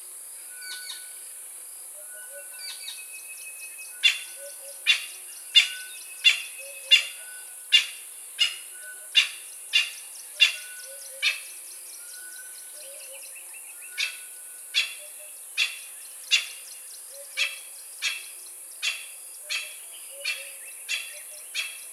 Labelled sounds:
Natal Spurfowl (Pternistis natalensis)
- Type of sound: call